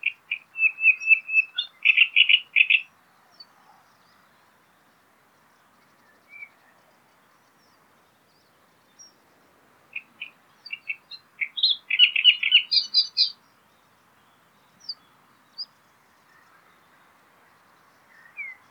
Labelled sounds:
Great Reed Warbler (Acrocephalus arundinaceus)
- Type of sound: song